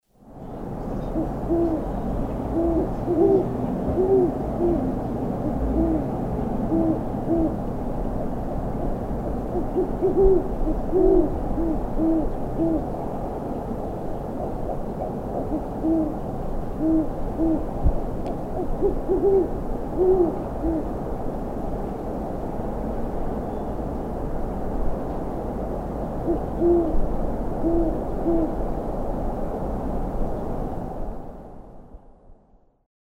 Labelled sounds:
Great Horned Owl (Bubo virginianus)
- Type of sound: song
- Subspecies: pallescens
- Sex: female, male
- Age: adult
- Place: Himmel Park, Tucson, Pima County, Arizona, United States
- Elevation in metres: 750
- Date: 2021-02-26 18:39
- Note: Female calling from the nest after sunset; male calling from nearby. Light filtering applied to mitigate urban soundscape